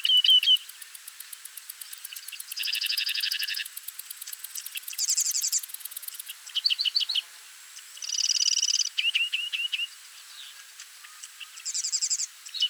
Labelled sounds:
Grass Wren (Cistothorus platensis)
- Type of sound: song